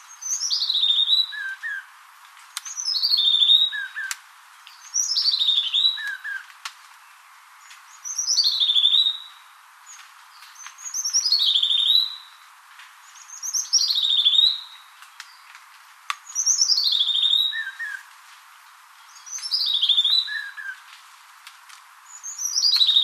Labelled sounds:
White-breasted Wood Wren (Henicorhina leucosticta)
- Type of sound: song
- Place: Zamora, Zamora, Zamora-Chinchipe, Ecuador
- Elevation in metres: 1000
- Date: 2015-01-02 09:30